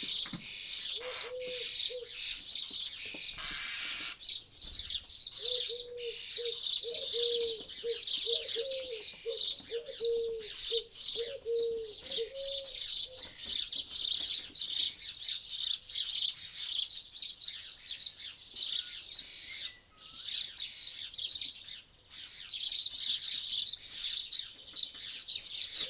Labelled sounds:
House Sparrow (Passer domesticus)
- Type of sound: call